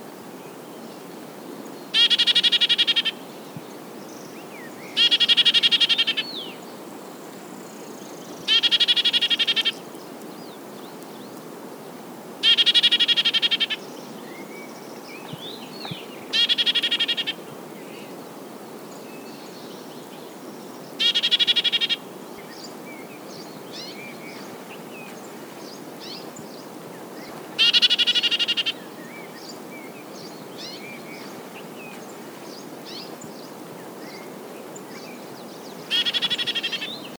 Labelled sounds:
Chinese White-browed Rosefinch (Carpodacus dubius)
- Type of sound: call